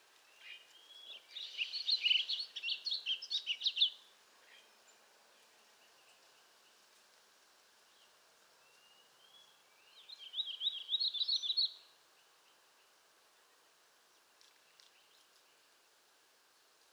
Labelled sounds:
Painted Whitestart (Myioborus pictus)
- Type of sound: song